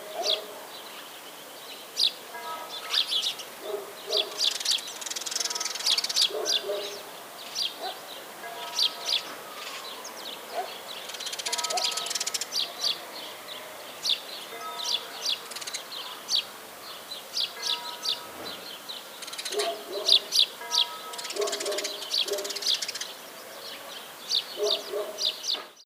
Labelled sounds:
House Sparrow (Passer domesticus)
- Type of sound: call